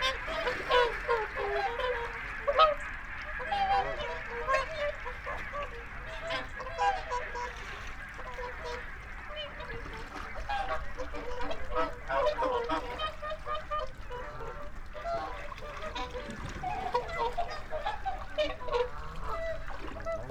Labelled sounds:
Whooper Swan (Cygnus cygnus)